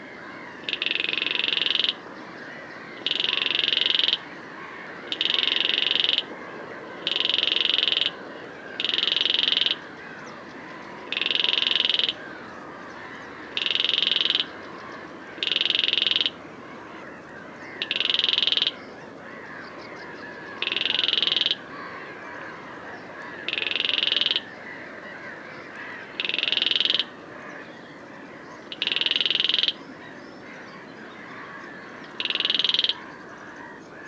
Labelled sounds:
Baillon's Crake (Zapornia pusilla)
- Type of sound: song